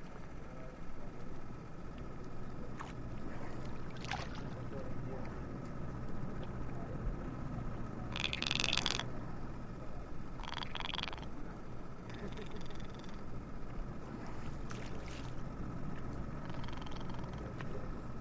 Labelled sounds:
Swallow-tailed Gull (Creagrus furcatus)
- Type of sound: flight call